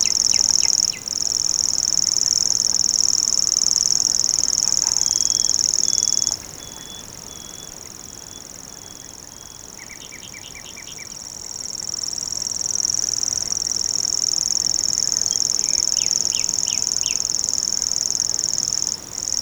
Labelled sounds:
Common Grasshopper Warbler (Locustella naevia)
- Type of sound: song